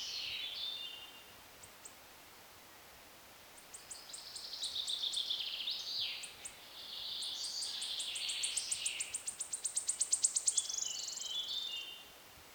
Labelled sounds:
Wood Warbler (Phylloscopus sibilatrix)
- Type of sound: song